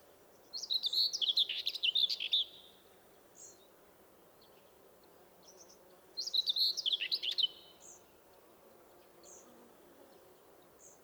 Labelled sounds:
Common Whitethroat (Curruca communis)
- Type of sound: song